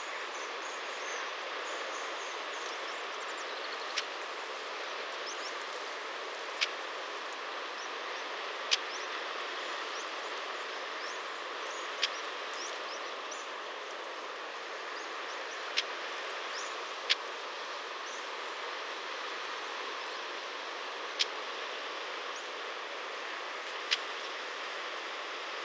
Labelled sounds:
Eurasian Reed Warbler (Acrocephalus scirpaceus)